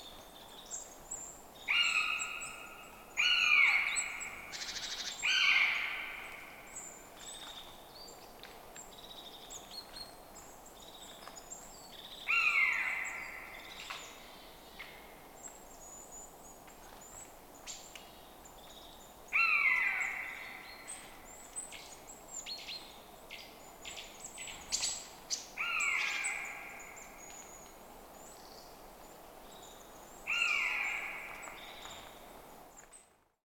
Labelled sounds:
Common Buzzard (Buteo buteo)